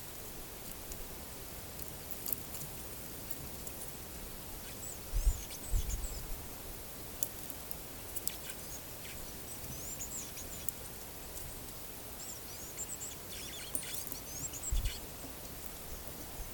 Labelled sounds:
Great Tit (Parus major)